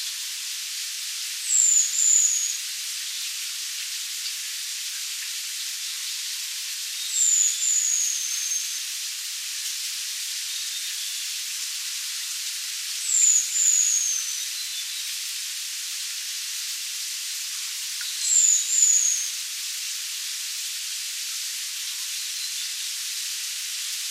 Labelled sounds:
Sri Lanka Whistling Thrush (Myophonus blighi)
- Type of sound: call
- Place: Nuwara Eliya, Nuwara Eliya, Central Province, Sri Lanka
- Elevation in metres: 2000
- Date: 2007-03-14 07:00
- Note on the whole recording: One bird, not seen ,but seen and heard here on March 13, 2007, in dense vegetation along stream in forest on lower slopes of Pidurutalagala